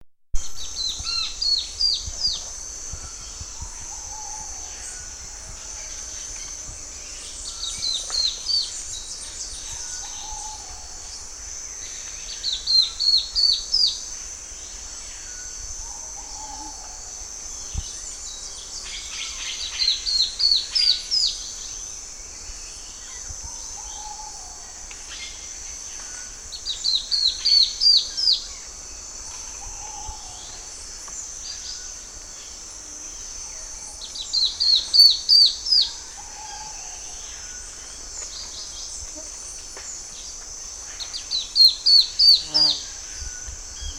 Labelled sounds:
Black-throated Antbird (Myrmophylax atrothorax)
- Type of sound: song
- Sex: male
- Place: Caracaraí, Roraima, Brazil
- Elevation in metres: 100
- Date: 2016-01-21 08:30